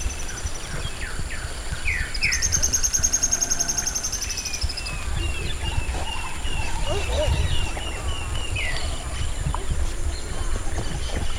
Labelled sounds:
Varzea Piculet (Picumnus varzeae)
- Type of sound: song
- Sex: male
- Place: Itapiranga, Amazonas, Brazil
- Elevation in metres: 10
- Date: 2017-02-23 07:30